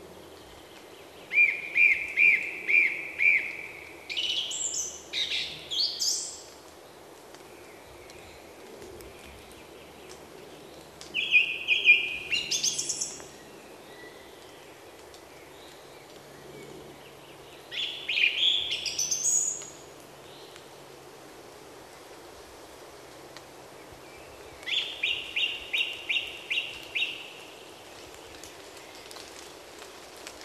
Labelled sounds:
Song Thrush (Turdus philomelos)
- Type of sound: song